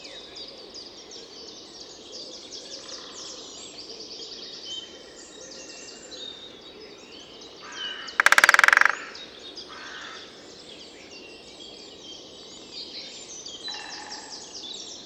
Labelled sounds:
Great Spotted Woodpecker (Dendrocopos major)
- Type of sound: drumming